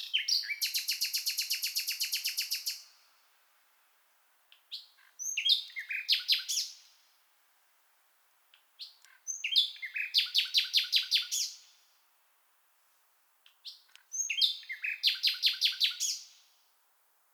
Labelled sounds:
Common Nightingale (Luscinia megarhynchos)
- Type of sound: song